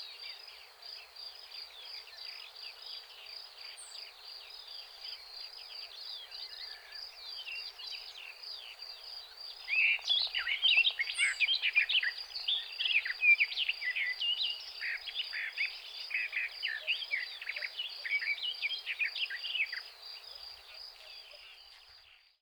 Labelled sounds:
Barred Warbler (Curruca nisoria)
- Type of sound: song